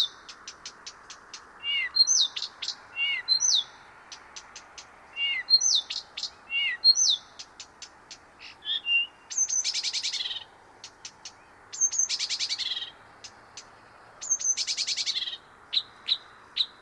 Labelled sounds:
Blyth's Reed Warbler (Acrocephalus dumetorum)